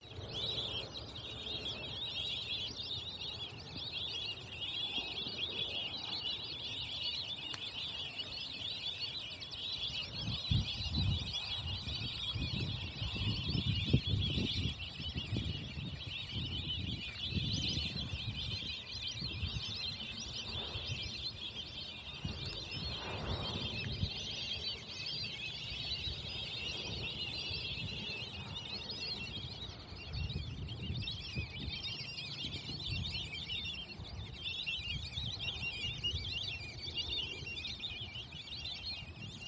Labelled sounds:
White-faced Whistling Duck (Dendrocygna viduata)
- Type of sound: call
- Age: adult
- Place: Rice fields near Sagana, Kirinyaga County, Kenya
- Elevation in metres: 1200
- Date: 2023-01-13 11:58
- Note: at a water pan in a rice field